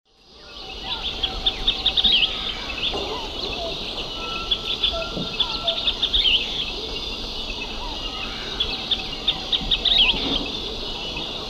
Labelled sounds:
Grey-capped Flycatcher (Myiozetetes granadensis)
- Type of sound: dawn song
- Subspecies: obscurior
- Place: Pastaza: Kapawi area, Ecuador
- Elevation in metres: 250